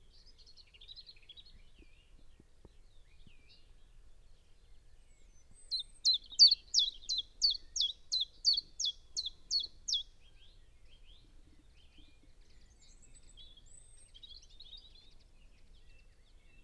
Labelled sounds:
Common Chiffchaff (Phylloscopus collybita)
- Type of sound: song